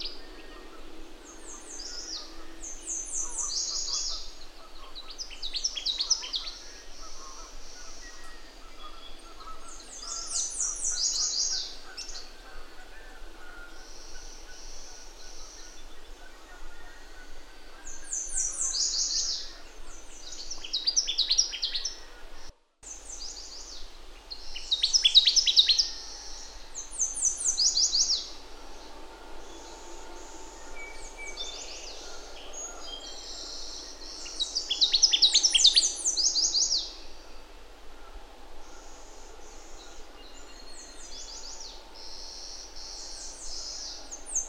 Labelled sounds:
Connecticut Warbler (Oporornis agilis)
- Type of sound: song